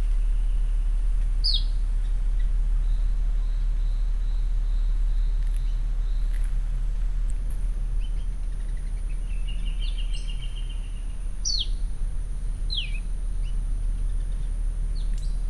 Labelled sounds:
Dot-winged Antwren (Microrhopias quixensis)
- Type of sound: call